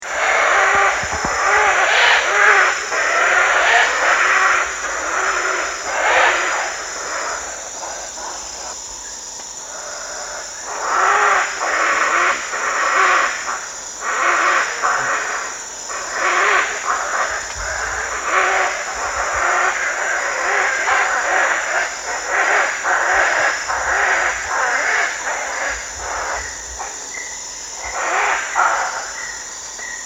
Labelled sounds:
Black Hornbill (Anthracoceros malayanus)
- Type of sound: song
- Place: Danum Valley, Sabah, Borneo, Malaysia
- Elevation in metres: 240